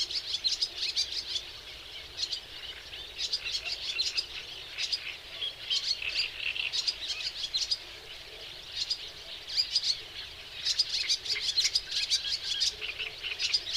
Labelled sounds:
Barn Swallow (Hirundo rustica)
- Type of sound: song